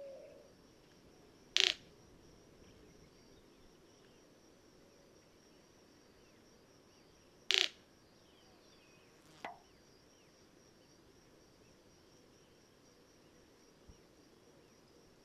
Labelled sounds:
Greater Roadrunner (Geococcyx californianus)
- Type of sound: bill rattle